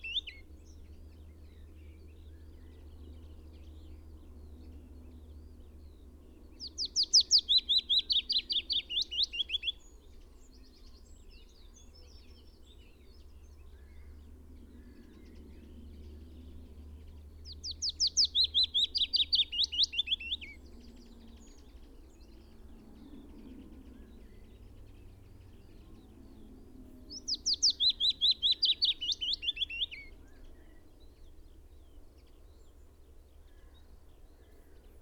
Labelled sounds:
Willow Warbler (Phylloscopus trochilus)
- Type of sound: song